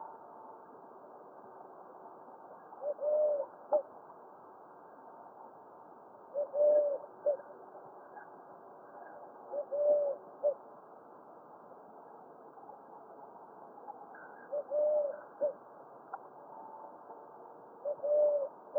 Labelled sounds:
Eurasian Collared Dove (Streptopelia decaocto)
- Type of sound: song